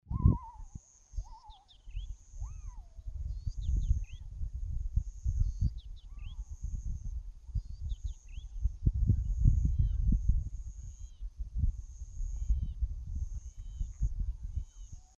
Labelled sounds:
Golden-headed Cisticola (Cisticola exilis)
- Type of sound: call
- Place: Khao Yai National Park, Nakhon Ratchasima, Thailand
- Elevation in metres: 750
- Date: 2017-07-21 05:49
- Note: Had a very brief view not 100% sure of the ID